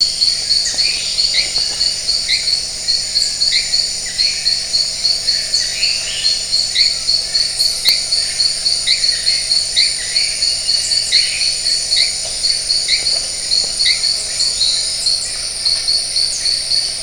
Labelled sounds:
Snow-capped Manakin (Lepidothrix nattereri)
- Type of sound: song
- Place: Fazenda Rancho Grande, Rondonia, Brazil
- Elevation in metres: 200
- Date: 1993-11-12